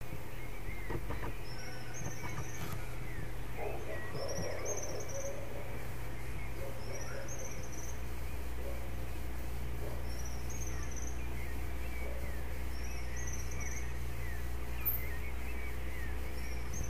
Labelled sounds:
Tropical Kingbird (Tyrannus melancholicus)
- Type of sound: dawn song
- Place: Porto Alegre, RS, Brazil
- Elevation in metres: 0
- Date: 2008-10-12 03:00
- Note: Mystery 807